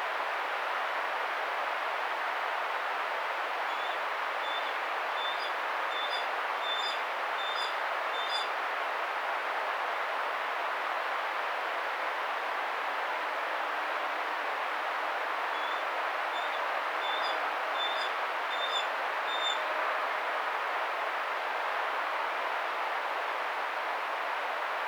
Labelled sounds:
Harris's Hawk (Parabuteo unicinctus)